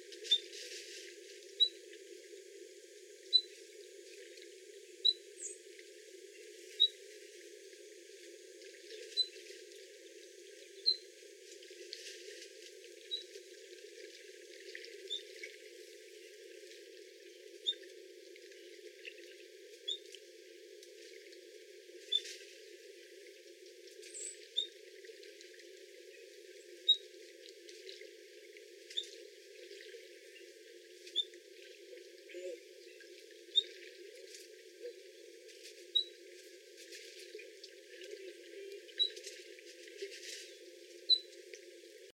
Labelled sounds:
Abert's Towhee (Melozone aberti)
- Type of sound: call